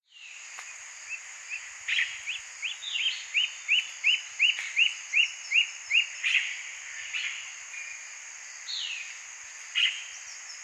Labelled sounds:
Rufous-capped Nunlet (Nonnula ruficapilla)
- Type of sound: song
- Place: Manu Amazonia Lodge, Cuzco, Peru
- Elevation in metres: 200
- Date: 2009-07-22 08:30
- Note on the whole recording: ID certainty 100%. (Archiv. tape 543 side A track 47 seq. A)